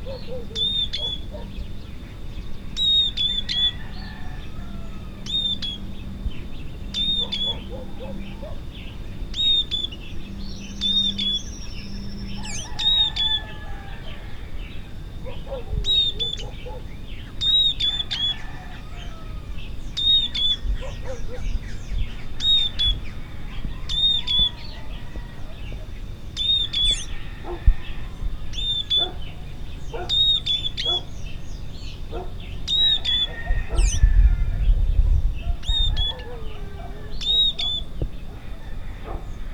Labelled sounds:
Southern Beardless Tyrannulet (Camptostoma obsoletum)
- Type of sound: song